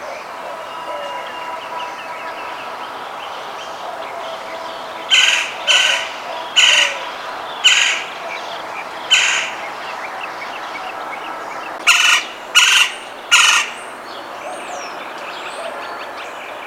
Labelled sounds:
Gila Woodpecker (Melanerpes uropygialis)
- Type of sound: call